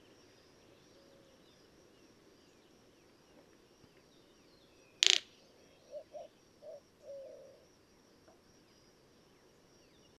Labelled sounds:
Greater Roadrunner (Geococcyx californianus)
- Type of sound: bill rattle